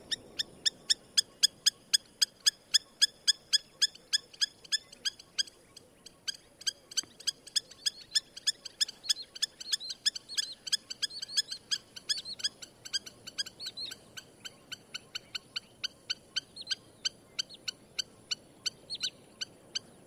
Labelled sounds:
Spur-winged Lapwing (Vanellus spinosus)
- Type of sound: call, flight call
- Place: Assouindé, Sud-Comoé, Ivory Coast
- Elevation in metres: 10
- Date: 2016-02-14 08:30